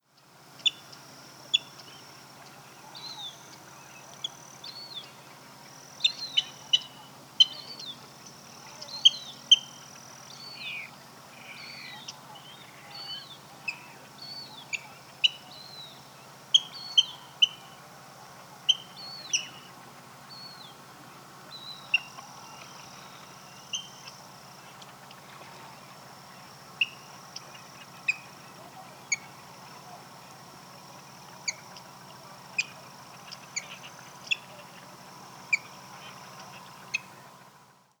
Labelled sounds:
Water Rail (Rallus aquaticus)
- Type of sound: call
- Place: Göksu deltası, Turkey
- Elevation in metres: 0
- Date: 2020-12-20 16:35
- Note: High-pass filtered (1500Hz, 6dB). r-05 + pro-mini